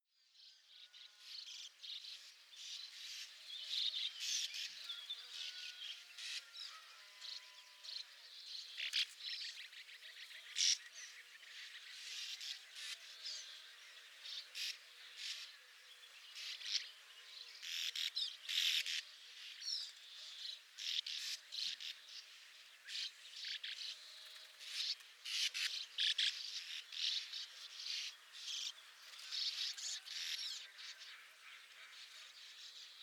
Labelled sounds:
Sand Martin (Riparia riparia)
- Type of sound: call, flight call
- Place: Tiszagyenda, Tiszafüred District, Jász-Nagykun-Szolnok, Hungary
- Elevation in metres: 90
- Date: 2021-07-02 15:36